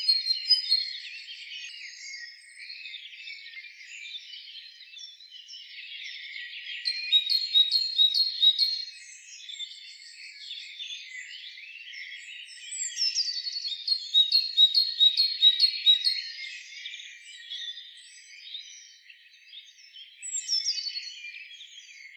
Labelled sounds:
Great Tit (Parus major)
- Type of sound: song